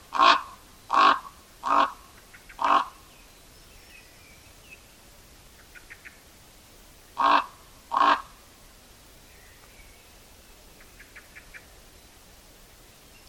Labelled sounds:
Northern Raven (Corvus corax)
- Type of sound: call